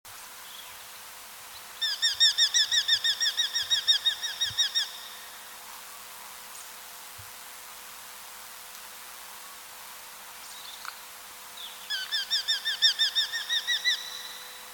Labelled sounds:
Eurasian Hobby (Falco subbuteo)
- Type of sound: song
- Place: Sonkari, Vesanto, Northern Savonia, Finland
- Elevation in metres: 100
- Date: 2007-07-10